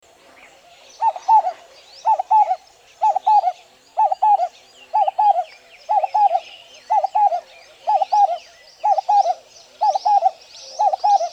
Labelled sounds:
Vinaceous Dove (Streptopelia vinacea)
- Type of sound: song
- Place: Gambela, Dembidolo Road, Ethiopia
- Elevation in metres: 550
- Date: 2014-12-17 09:15
- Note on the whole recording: song from a bird sitting at mid-height in a tall tree in a clearing surrounded by disturbed dry forest